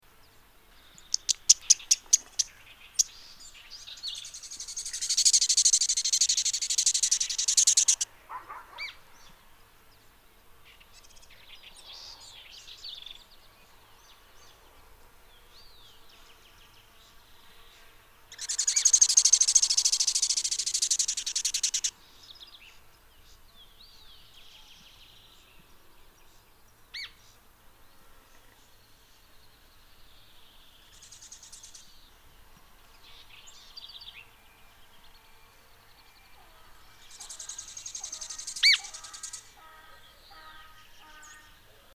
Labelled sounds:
Rusty-crowned Tit-Spinetail (Leptasthenura pileata)
- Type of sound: call
- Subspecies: latistriata
- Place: Nazca-Cuzco Highway, 11km east of Puquio, Ayacucho, Peru
- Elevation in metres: 4520
- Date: 2011-03-29 14:10
- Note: in response to playback; two call types in this cut